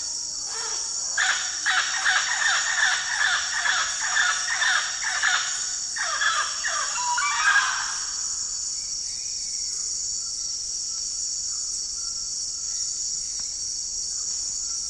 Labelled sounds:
Southern Mealy Amazon (Amazona farinosa)